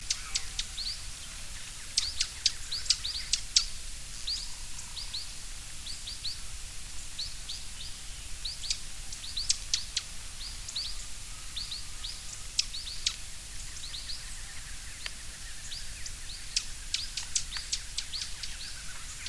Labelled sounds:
Swallow-tailed Hummingbird (Eupetomena macroura)
- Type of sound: call
- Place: Chapada dos Guimaraes, Mato Grosso, Brazil
- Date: 2005-07-20 06:15
- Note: ID certainty 100%. (Archiv. tape 371 side B track 27 seq. C)